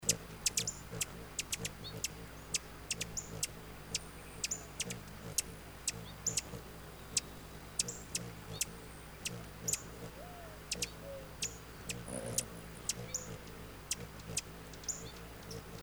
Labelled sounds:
Rufous Hummingbird (Selasphorus rufus)
- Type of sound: call
- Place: Portal, Arizona, United States
- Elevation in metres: 1400
- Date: 2013-04-19 17:10
- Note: a series of chips by a female hovering (while feeding)